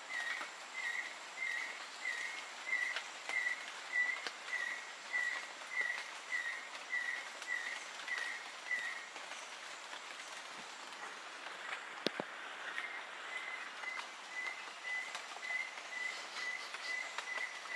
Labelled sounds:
Black-crowned Antpitta (Pittasoma michleri)
- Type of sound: song